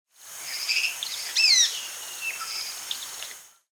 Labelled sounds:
Moustached Treeswift (Hemiprocne mystacea)
- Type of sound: call
- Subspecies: woodfordiana
- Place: Near Tohei, Kunua District, Autonomous Region of Bougainville, Papua New Guinea
- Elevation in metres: 250
- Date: 2019-10-17 08:30